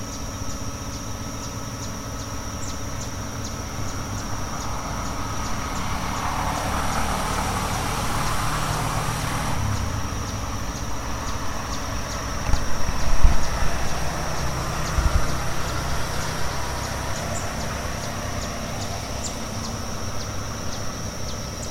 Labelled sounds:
American Yellow Warbler (Setophaga aestiva)
- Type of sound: call